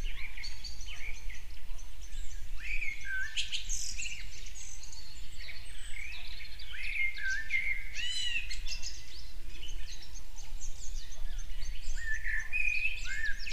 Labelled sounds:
Common Blackbird (Turdus merula)
- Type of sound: song